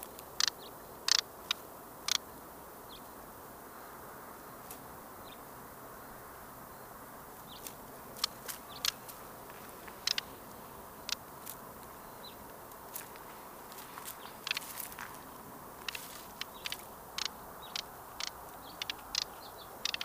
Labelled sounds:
Wrentit (Chamaea fasciata)
- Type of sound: call